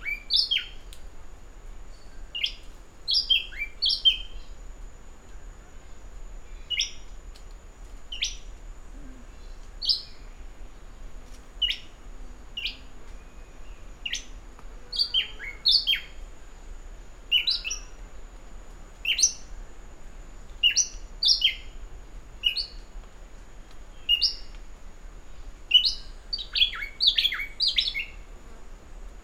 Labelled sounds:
Riverside Wren (Cantorchilus semibadius)
- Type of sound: song